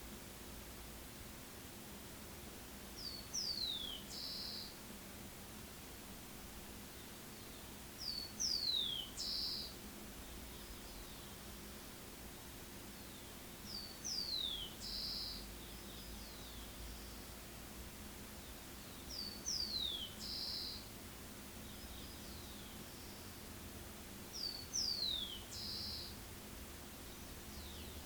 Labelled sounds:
Rufous-collared Sparrow (Zonotrichia capensis)
- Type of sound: song